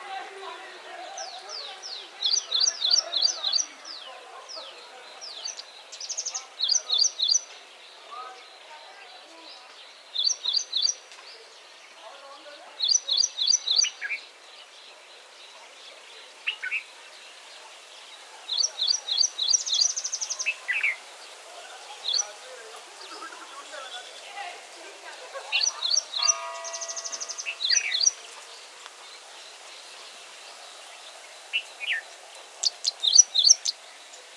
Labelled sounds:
Ashy Prinia (Prinia socialis)
- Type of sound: song